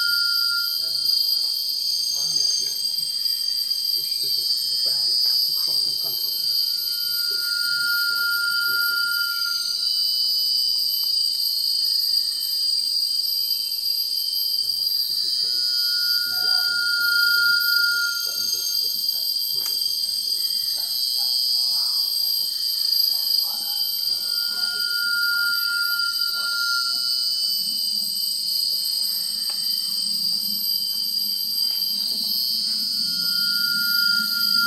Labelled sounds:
Rail-babbler (Eupetes macrocerus)
- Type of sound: song